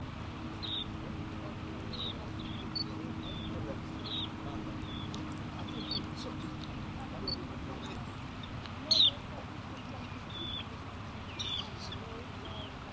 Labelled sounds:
Dunlin (Calidris alpina)
- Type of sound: flight call
- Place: L'Aiguillon-sur-Mer, France
- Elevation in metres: 0
- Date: 2020-09-15 10:00